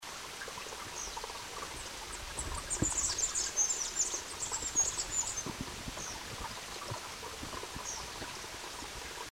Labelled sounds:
Masked Flowerpiercer (Diglossa cyanea)
- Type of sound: song
- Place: Cotopaxi (Caripero Project area), Ecuador
- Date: 1998-03-29